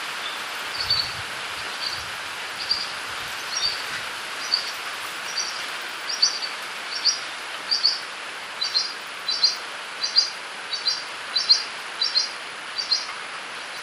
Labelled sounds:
Cobalt-rumped Parrotlet (Forpus xanthopterygius)
- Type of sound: song
- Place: Porto Franco, Maranhão Ecopousada Brasil, Brazil
- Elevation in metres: 280
- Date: 2019-07-13 14:46